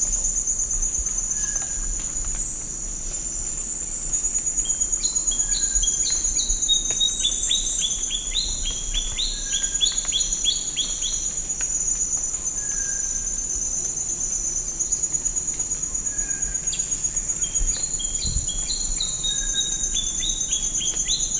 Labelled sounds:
Black-headed Bulbul (Brachypodius melanocephalos)
- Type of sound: song
- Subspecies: hyperemnus
- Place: Siberut Selatan, Kabupaten Kepulauan Mentawai, Sumatera Barat, Indonesia
- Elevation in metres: 30
- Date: 2018-03-07 08:13
- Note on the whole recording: Unseen bird. The song a long series of widely spaced up-slurred whistled notes, varying slightly